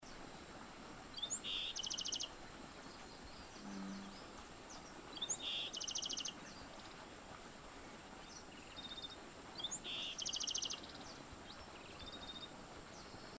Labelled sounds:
Black-throated Sparrow (Amphispiza bilineata)
- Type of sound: song
- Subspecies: deserticola
- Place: San Bernardino National Wildlife Refuge, Cochise County, Arizona, United States
- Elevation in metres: 1100
- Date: 2011-07-18 07:59